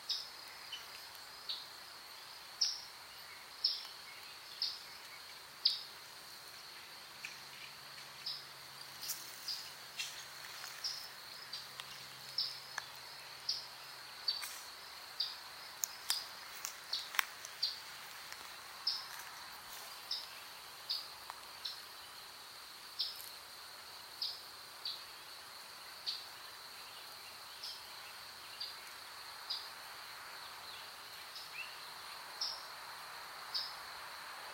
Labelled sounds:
Kentucky Warbler (Geothlypis formosa)
- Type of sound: call
- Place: Grasslands Park, Yolo County, CA, United States
- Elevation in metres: 10
- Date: 2020-05-27 09:15
- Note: vagrant; first county record